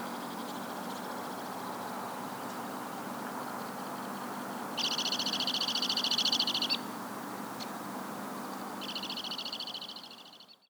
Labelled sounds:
Two-barred Crossbill (Loxia leucoptera)
- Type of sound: song